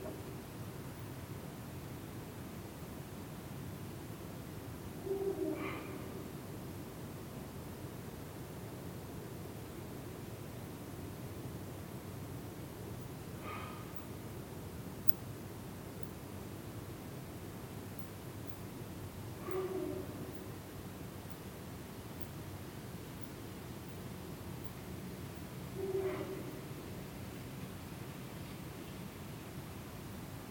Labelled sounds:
Eurasian Eagle-Owl (Bubo bubo)